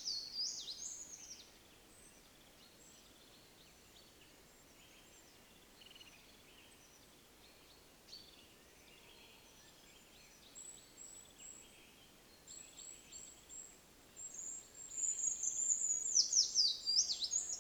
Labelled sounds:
Eurasian Treecreeper (Certhia familiaris)
- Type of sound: song